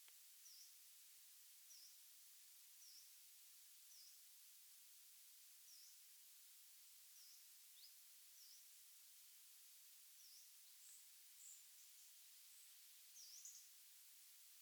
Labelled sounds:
Yellow-browed Warbler (Phylloscopus inornatus)
- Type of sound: call
- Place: Saint-Pierre-Quiberon, Morbihan, Bretagne, France
- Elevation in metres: 10
- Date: 2019-10-28 18:00
- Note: A YBW calling in a small willow marsh, 50 meters from the main road. Spontaneous call, 2 birds responds sometimes. 3 to 4 differents birds present this afternoon